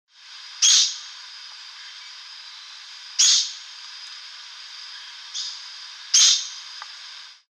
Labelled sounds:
Santa Marta Tapaculo (Scytalopus sanctaemartae)
- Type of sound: call
- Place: Santa Marta Lorenzo road, Magdalena, Colombia
- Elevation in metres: 500
- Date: 1994-01-03 08:00
- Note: ID certainty 100%. (Archiv. tape 24 side B track 15 seq. A)